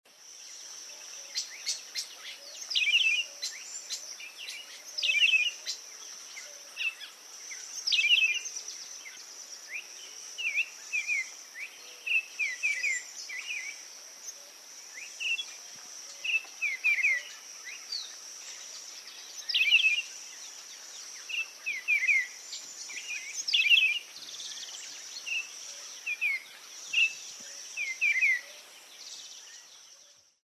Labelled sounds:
Buff-throated Saltator (Saltator maximus)
- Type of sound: song
- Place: La Flor, Nicaragua
- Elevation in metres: 0